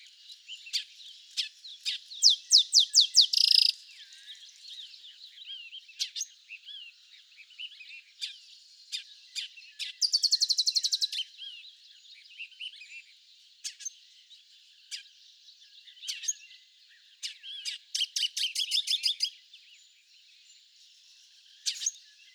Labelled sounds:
White-throated Towhee (Melozone albicollis)
- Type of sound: song
- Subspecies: albicollis
- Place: Oaxaca, San Augustin Etla, terreno de Golf, Mexico
- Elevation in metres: 1700
- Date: 2021-05-07 06:30